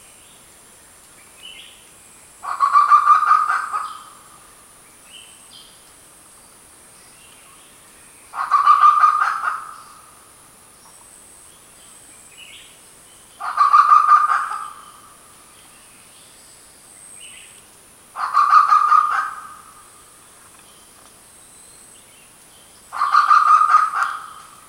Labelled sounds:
Grey Peacock-Pheasant (Polyplectron bicalcaratum)
- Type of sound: call